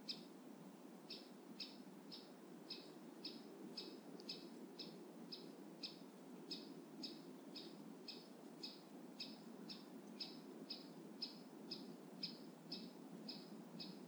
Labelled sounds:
Great Spotted Woodpecker (Dendrocopos major)
- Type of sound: alarm call